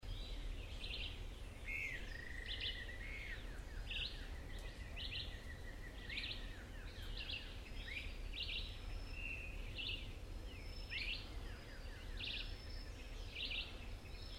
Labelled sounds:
Swainson's Flycatcher (Myiarchus swainsoni)
- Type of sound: song
- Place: Piracaia, São Paulo, Brazil
- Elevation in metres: 1100
- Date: 2014-10-14 05:30